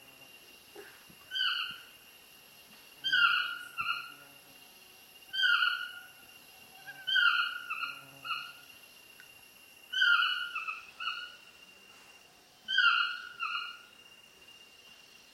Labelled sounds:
Yellow-throated Toucan (Ramphastos ambiguus)
- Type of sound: call, song, song with several variations. all sounds made by wtst
- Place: Chile, South of SiksaTingni, Honduras
- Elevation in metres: 150
- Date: 2017-05-16 09:30